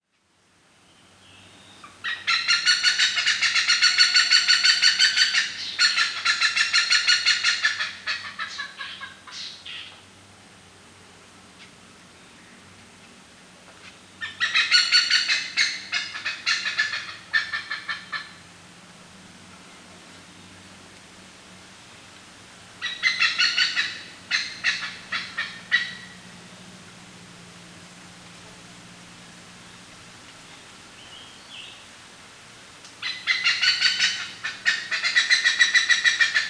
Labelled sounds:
Oriental Pied Hornbill (Anthracoceros albirostris)
- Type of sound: song
- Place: Khlong Mon Substation, Khlong Saeng Wildlife Sanctuary, Suratthani Province, Thailand
- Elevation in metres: 100
- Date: 2016-03-27 10:30
- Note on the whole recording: Three cuts from the same recording - gaps removed